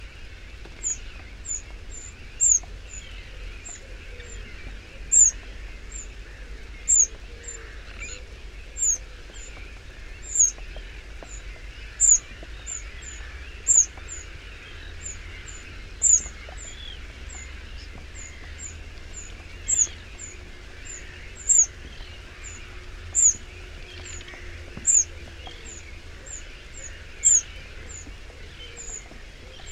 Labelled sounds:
Eurasian Wren (Troglodytes troglodytes)
- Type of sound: begging call, call
- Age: juvenile
- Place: Ireland (near Tacumshane), Wexford, County Wexford, Ireland
- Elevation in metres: 0
- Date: 2021-06-23 18:00